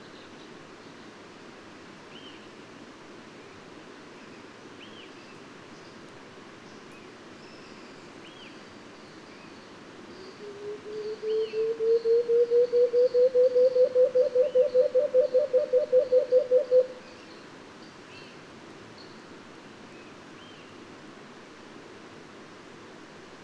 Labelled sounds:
Chestnut-throated Huet-huet (Pteroptochos castaneus)
- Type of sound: song